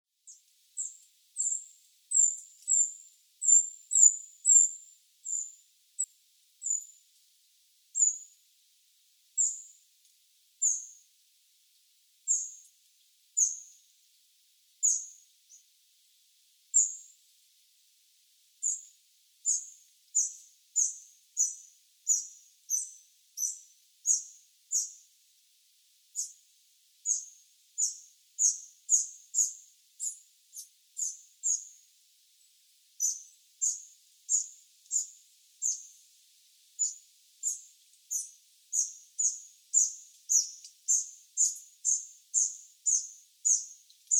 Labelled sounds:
Eurasian Wren (Troglodytes troglodytes)
- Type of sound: begging call
- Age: juvenile
- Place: Rust en Vreugd, Wassenaar, ZH, Netherlands
- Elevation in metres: 0
- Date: 2011-08-05 10:40